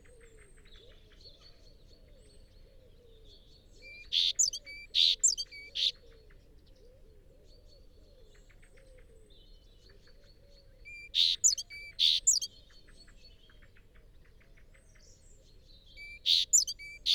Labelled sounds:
Great Tit (Parus major)
- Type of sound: call